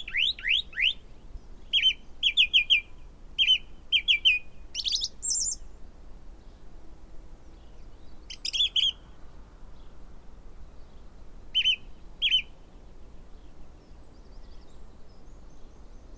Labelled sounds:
Song Thrush (Turdus philomelos)
- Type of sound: song